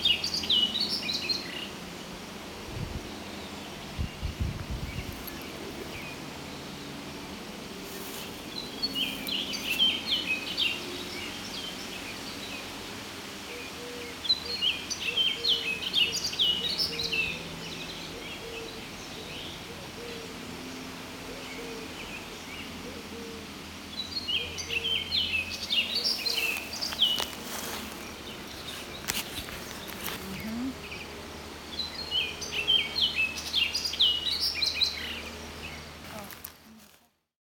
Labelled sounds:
Orchard Oriole (Icterus spurius)
- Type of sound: song